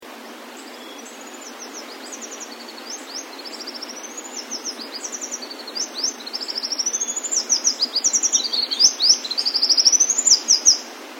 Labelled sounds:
Spectacled Whitestart (Myioborus melanocephalus)
- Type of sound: song
- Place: Siberia, Santa Cruz 2300 -, Bolivia
- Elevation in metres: 2700
- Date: 1996-10-19